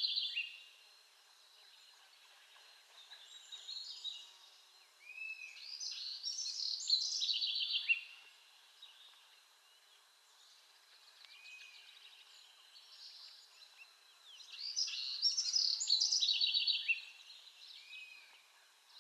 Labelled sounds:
House Wren (Troglodytes aedon)
- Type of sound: song